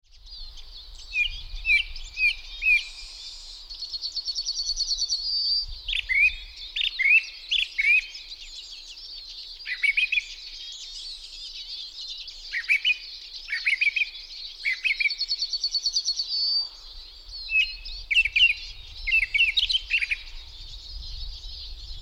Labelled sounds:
Song Thrush (Turdus philomelos)
- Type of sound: song
- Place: Gmina Lipowiec Kościelny, mławski, mazowieckie, Poland
- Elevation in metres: 160
- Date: 2017-03-17 06:00